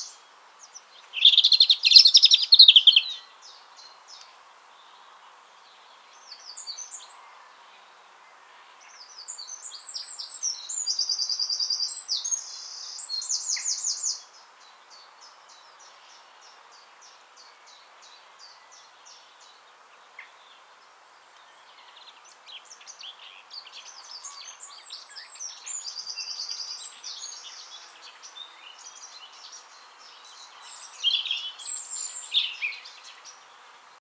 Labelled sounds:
European Robin (Erithacus rubecula)
- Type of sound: song